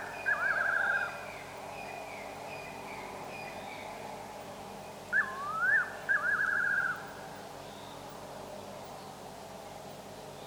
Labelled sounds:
Fiery-necked Nightjar (Caprimulgus pectoralis)
- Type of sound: call